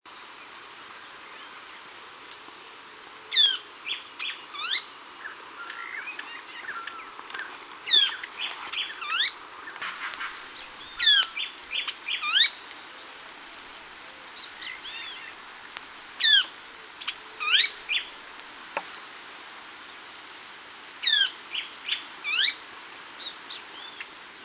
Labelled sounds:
White-lored Spinetail (Synallaxis albilora)
- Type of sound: song
- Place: Passo do Lontra, Pantanal de Miranda, MS, Brazil
- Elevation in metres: 90
- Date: 2000-01-14 07:32